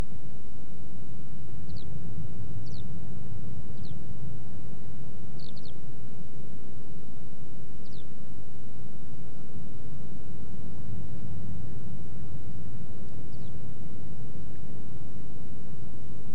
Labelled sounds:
Eurasian Skylark (Alauda arvensis)
- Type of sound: nocturnal flight call
- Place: Carne, Wexford, County Wexford, Ireland
- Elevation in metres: 0
- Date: 2022-09-18 00:00